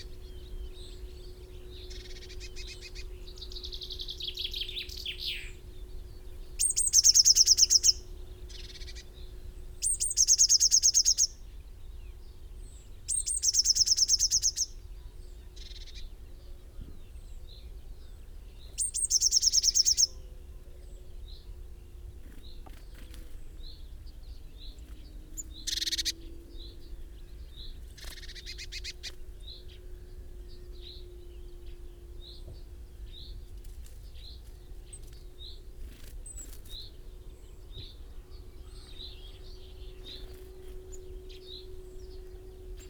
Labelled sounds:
Eurasian Blue Tit (Cyanistes caeruleus)
- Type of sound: call